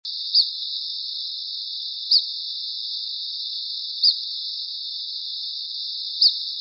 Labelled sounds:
Ornate Flycatcher (Myiotriccus ornatus)